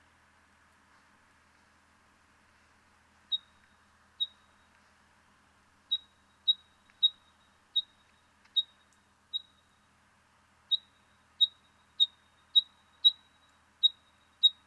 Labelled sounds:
Bluethroat (Luscinia svecica)
- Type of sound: song